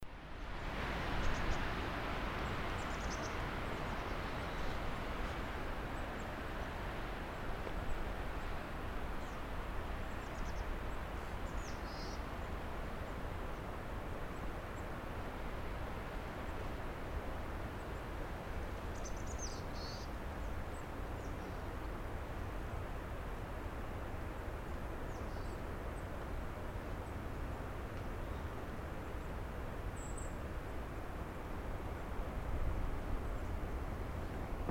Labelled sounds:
Boreal Chickadee (Poecile hudsonicus)
- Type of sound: call
- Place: Siyeh Pass Trail GNP, Glacier County, Montana, United States
- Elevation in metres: 1900
- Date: 2016-07-22 15:52